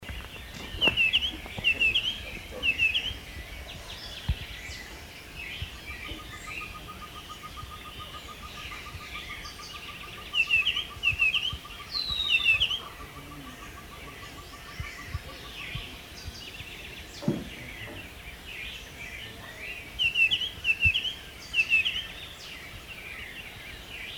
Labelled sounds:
Black-and-white Becard (Pachyramphus albogriseus)
- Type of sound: song
- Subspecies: salvini
- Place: Loja: 'Reserva Jorupe' ca. 4 km E Macará, Ecuador
- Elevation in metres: 650
- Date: 2013-03-21